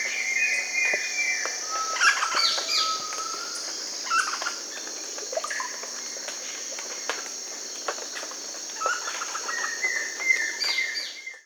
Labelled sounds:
Rufous-headed Woodpecker (Celeus spectabilis)
- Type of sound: call
- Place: El Eden, Orellana, Orellana, Ecuador
- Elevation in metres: 240
- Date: 2022-01-19 07:00